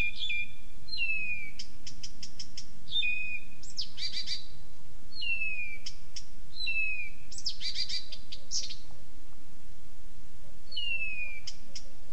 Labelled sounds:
Blyth's Reed Warbler (Acrocephalus dumetorum)
- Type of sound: song